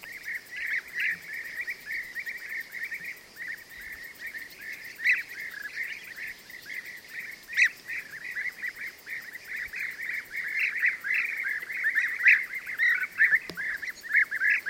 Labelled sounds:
European Bee-eater (Merops apiaster)
- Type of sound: flight call